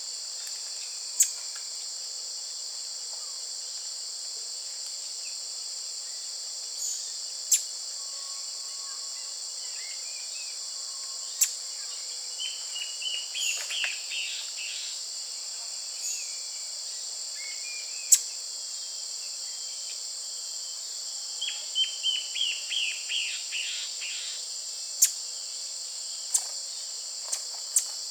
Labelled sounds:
Green-and-gold Tanager (Tangara schrankii)
- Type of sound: call
- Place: Reserva Natural Palmarí, Rio Javarí, AM, Brazil
- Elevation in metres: 80
- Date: 2018-10-16 07:30